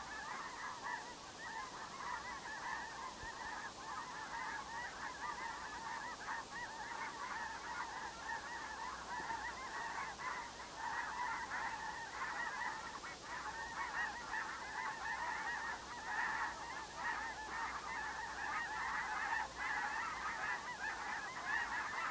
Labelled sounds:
Snow Goose (Anser caerulescens)
- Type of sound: call